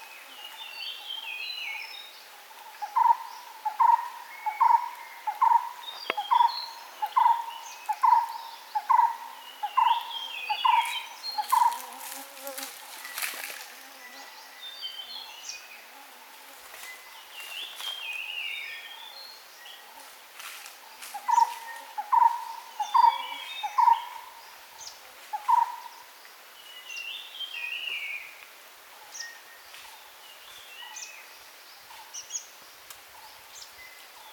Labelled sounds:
Brown-headed Barbet (Psilopogon zeylanicus)
- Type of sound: call